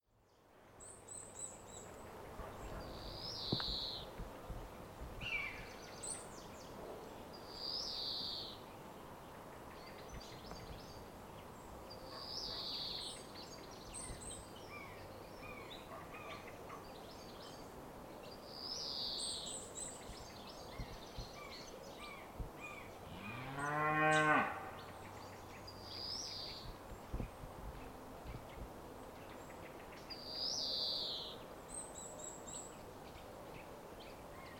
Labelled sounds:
European Greenfinch (Chloris chloris)
- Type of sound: call
- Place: Great Britain (near Stonnall), Staffordshire, England, United Kingdom
- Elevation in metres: 120
- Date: 2020-07-15 09:00
- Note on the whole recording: Lazy wheezing calls from bird in small copse in farmland; not seen. Also Common Buzzard, Eurasian Nuthatch, European Goldfinch